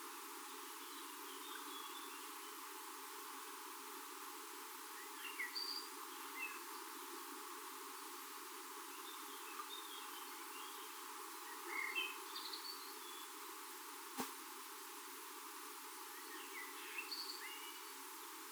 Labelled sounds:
Common Blackbird (Turdus merula)
- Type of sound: song